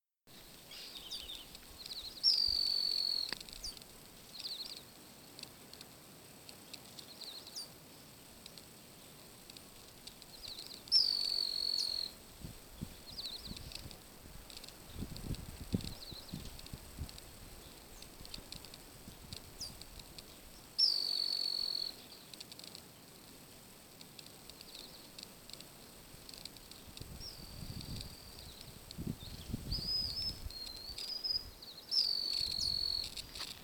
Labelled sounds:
Plain Inezia (Inezia inornata)
- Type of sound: song
- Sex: male
- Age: adult
- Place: La Banda, Santiago del Estero, Argentina
- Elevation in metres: 220
- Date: 2019-12-06 09:30